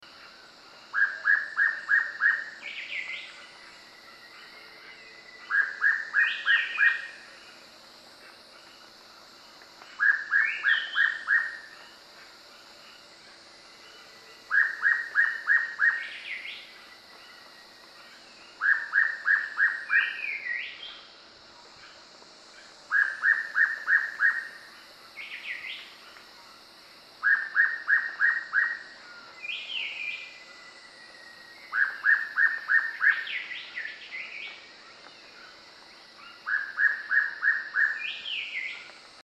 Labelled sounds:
Azure-breasted Pitta (Pitta steerii)
- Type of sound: song
- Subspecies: steerii
- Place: Mindanao: Bislig; PICOP, Philippines
- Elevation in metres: 100
- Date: 2010-04-20
- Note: Same bird as XC268969